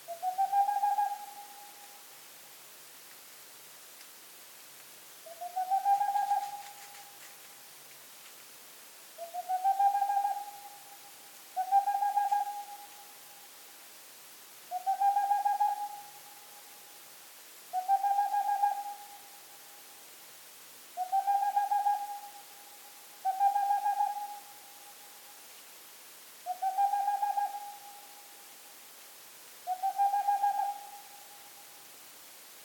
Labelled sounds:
Boreal Owl (Aegolius funereus)
- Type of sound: song